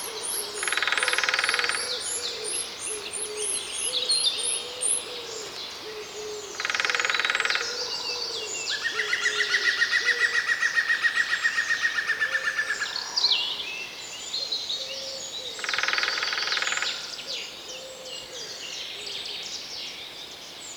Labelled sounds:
Lesser Spotted Woodpecker (Dryobates minor)
- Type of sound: drumming